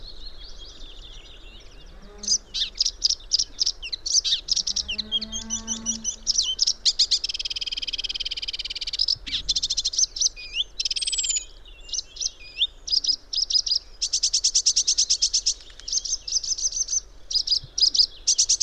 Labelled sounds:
Sedge Warbler (Acrocephalus schoenobaenus)
- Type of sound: imitation, song, mimicry/imitation
- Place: Derrynafinnia, County Cork, Ireland
- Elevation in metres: 10
- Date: 2021-05-02 20:00